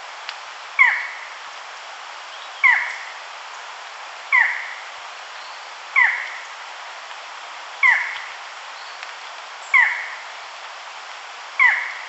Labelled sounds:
Barred Forest Falcon (Micrastur ruficollis)
- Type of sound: song